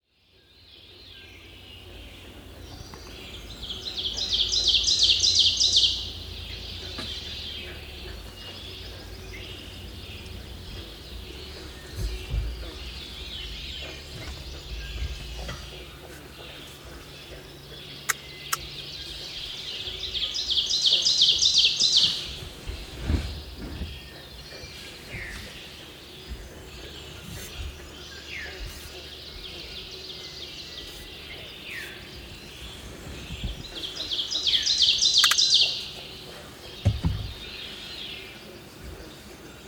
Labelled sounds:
Ovenbird (Seiurus aurocapilla)
- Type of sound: song
- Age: adult
- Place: Brownfield Bog WMA, Oxford Co., Maine, United States
- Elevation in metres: 120
- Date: 2017-06-11 4:40